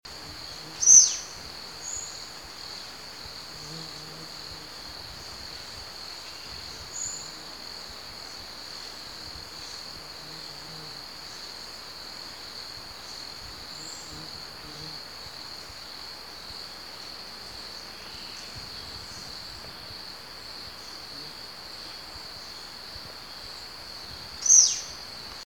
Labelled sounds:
White-ruffed Manakin (Corapipo altera)
- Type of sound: call
- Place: River Trail, Estacion Biologica Las Cruces, Puntaneras, Costa Rica
- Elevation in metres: 1100
- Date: 1993-11-26